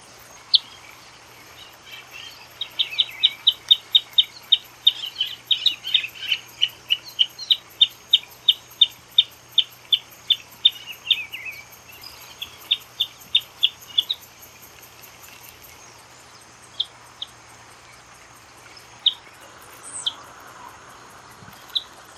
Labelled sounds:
Rufous-sided Crake (Laterallus melanophaius)
- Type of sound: call
- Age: adult
- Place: Setor Samambaia, mata seca, perto da UFG-Agronomia, Goiânia-Goiás, Brazil
- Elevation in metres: 750
- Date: 2020-01-30 8:22